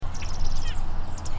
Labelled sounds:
White-breasted Nuthatch (Sitta carolinensis)
- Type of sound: call
- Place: Martindale Flats, Central Saanich, Vancouver Island, BC, Canada
- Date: 2013-03-02 08:17